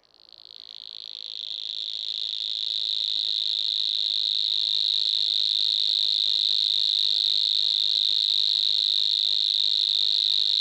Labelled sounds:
Savi's Warbler (Locustella luscinioides)
- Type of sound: song